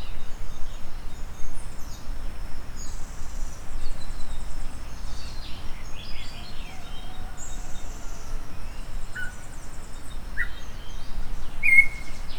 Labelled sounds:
Black-striped Sparrow (Arremonops conirostris)
- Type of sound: song